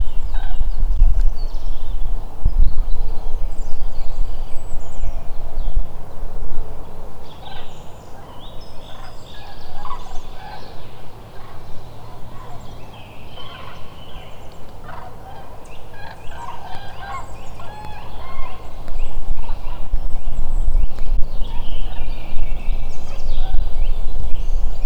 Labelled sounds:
Common Crane (Grus grus)
- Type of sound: flight call
- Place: Arrondissement de Verdun (near Sommedieue), Meuse, Grand Est, France
- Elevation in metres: 360
- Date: 2024-03-02 11:30